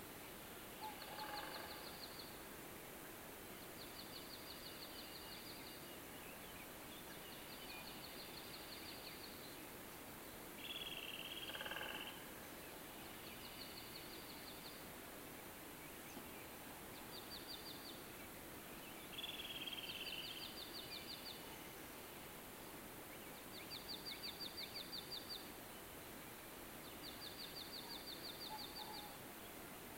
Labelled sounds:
Marsh Tit (Poecile palustris)
- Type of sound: song
- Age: adult
- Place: Dubrava, Brescki rajon, Brest Region, Belarus
- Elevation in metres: 160
- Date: 2022-04-15 06:30
- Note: What kind of tit it may be? And another mystery for me (sec. 10 and 19)